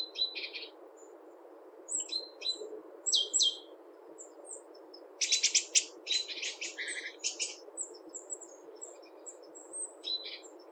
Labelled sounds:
Great Tit (Parus major)